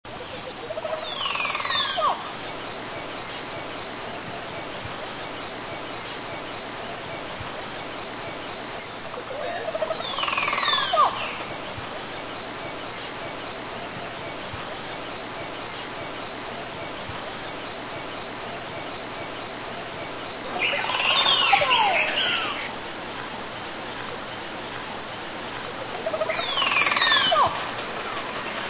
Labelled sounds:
Crested Oropendola (Psarocolius decumanus)
- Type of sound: song
- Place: Caraca Monastery, Minas Gerais, Brazil
- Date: 1997-09-23